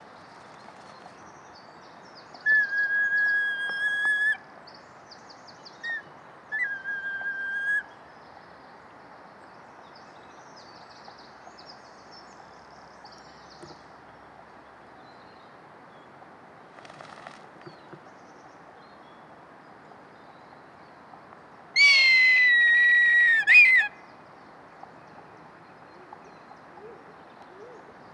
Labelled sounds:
Red Kite (Milvus milvus)
- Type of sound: call
- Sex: male
- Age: adult
- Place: Gateshead, England, United Kingdom
- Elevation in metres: 30
- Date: 2010-04-05 09:00
- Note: perched. Wing tag WT15